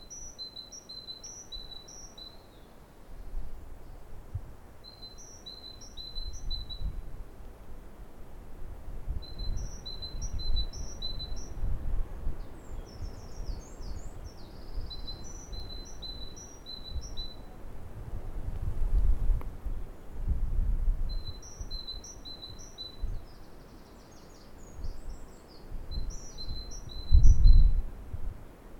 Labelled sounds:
Great Tit (Parus major)
- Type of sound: song